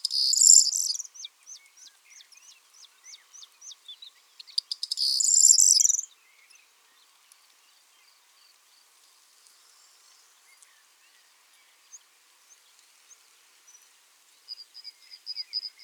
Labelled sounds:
Bluethroat (Luscinia svecica)